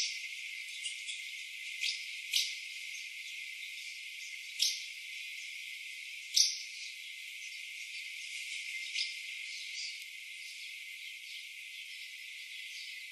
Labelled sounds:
Common House Martin (Delichon urbicum)